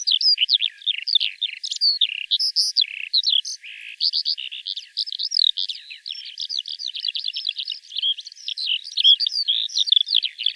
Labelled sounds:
Eurasian Skylark (Alauda arvensis)
- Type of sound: song